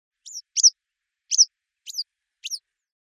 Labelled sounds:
Western Yellow Wagtail (Motacilla flava)
- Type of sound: call, flight call
- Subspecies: flava
- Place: Powiat łowicki, województwo łódzkie, Poland
- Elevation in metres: 80
- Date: 2020-05-12 11:00